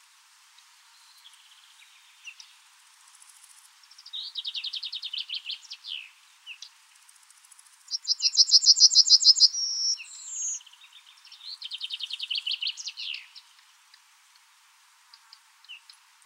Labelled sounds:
Whinchat (Saxicola rubetra)
- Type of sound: call